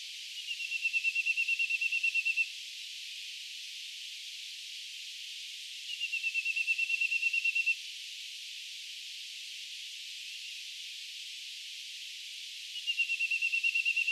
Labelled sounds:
Corsican Nuthatch (Sitta whiteheadi)
- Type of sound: song
- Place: Venaco, Haute-Corse, Corse, France
- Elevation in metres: 1700
- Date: 2015-05-07 15:30